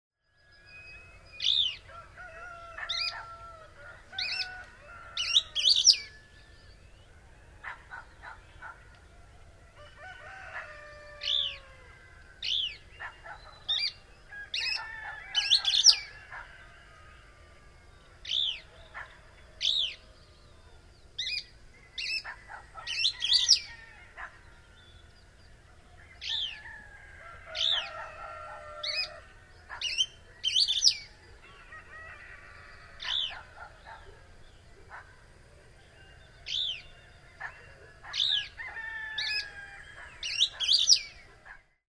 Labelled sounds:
Couch's Kingbird (Tyrannus couchii)
- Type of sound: song
- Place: Santa Ana, Petén, Guatemala
- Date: 2024-02-21 06:00